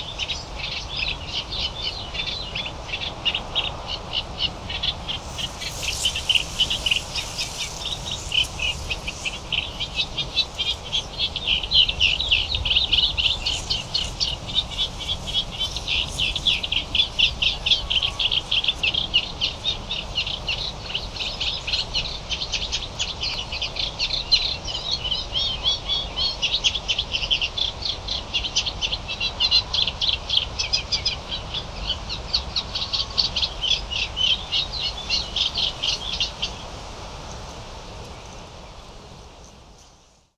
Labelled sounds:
Eurasian Reed Warbler (Acrocephalus scirpaceus)
- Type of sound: song